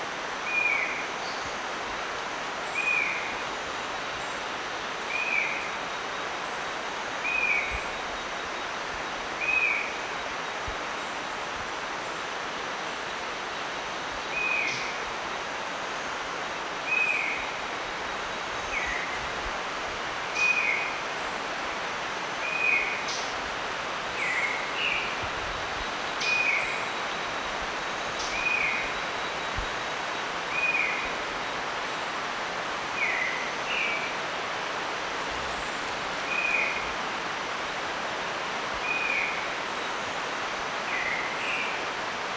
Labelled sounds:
White-chested Alethe (Chamaetylas fuelleborni)
- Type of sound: call